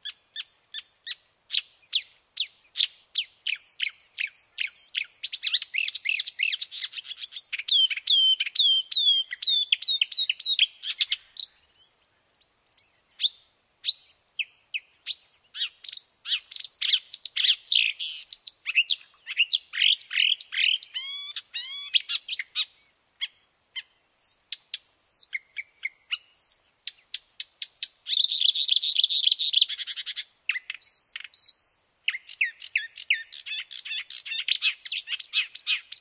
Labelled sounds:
Marsh Warbler (Acrocephalus palustris)